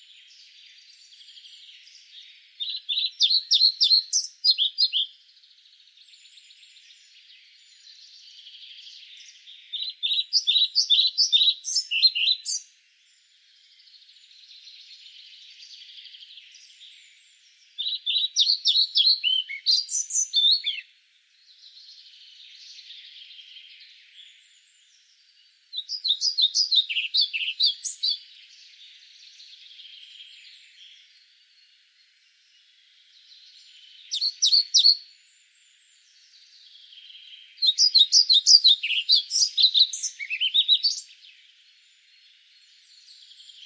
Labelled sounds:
European Pied Flycatcher (Ficedula hypoleuca)
- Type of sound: song